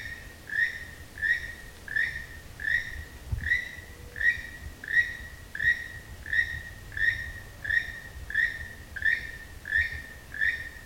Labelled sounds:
Keel-billed Toucan (Ramphastos sulfuratus)
- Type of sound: song